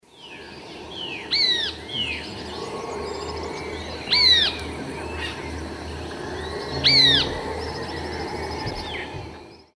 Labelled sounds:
Great Kiskadee (Pitangus sulphuratus)
- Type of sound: call
- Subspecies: sulphuratus
- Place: Orellana: Laguna Añangu ('Napo Wildlife Center'), s-bank Río Napo, Ecuador
- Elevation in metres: 230
- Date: 1995-12-12